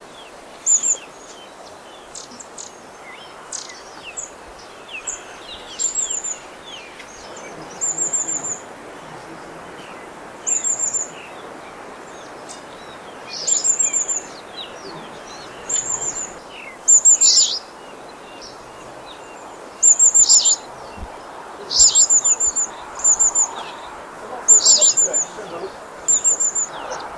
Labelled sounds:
Rufous-fronted Bushtit (Aegithalos iouschistos)
- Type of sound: alarm call, call
- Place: Lulang, Xizang, China
- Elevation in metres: 2900
- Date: 2014-07-16 17:00